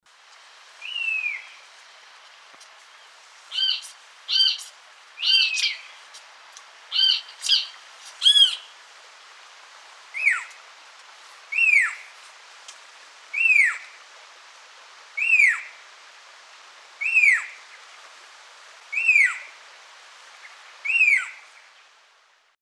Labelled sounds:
Ocellated Tapaculo (Acropternis orthonyx)
- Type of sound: call, song
- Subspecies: infuscatus
- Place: Pichincha: Pasochoa, Ecuador
- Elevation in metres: 3000